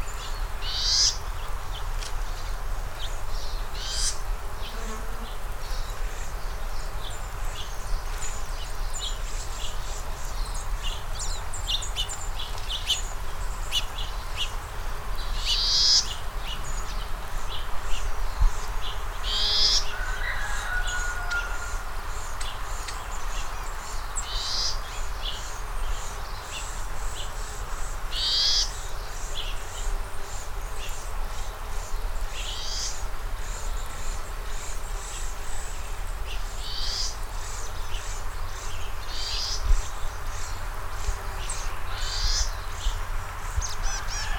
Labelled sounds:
Warbling Vireo (Vireo gilvus)
- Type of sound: adult Recorded on a Marantz PMD661 recorder using a Sennheiser ME66 microphone. playback-used:no